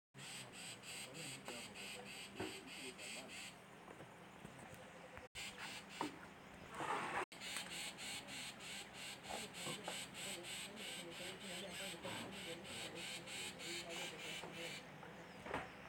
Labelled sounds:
Ashy Starling (Lamprotornis unicolor)
- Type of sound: alarm call
- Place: Oliver's camp, Tarangire NP, Tanzania
- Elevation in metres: 1100
- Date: 2020-02-21 03:59